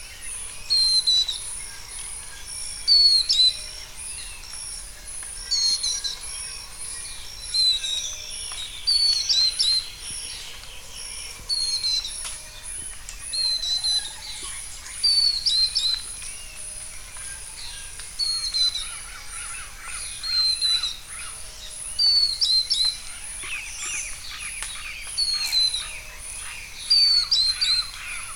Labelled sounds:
Southern Beardless Tyrannulet (Camptostoma obsoletum)
- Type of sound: dawn song?
- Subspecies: pusillum
- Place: Caño Colorado, Monagas, Venezuela
- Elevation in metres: 0
- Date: 1994-03-05
- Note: ID certainty 100%. (Archiv. tape 8 side A track 35 seq. A)